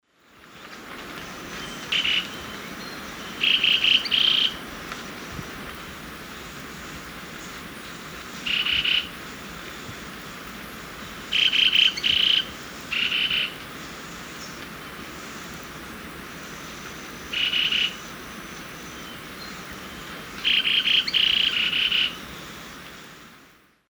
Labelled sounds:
Bronze-green Euphonia (Euphonia mesochrysa)
- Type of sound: call
- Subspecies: mesochrysa
- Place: Napo: km 8 Loreto road, Ecuador
- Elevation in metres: 1250
- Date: 1994-09-25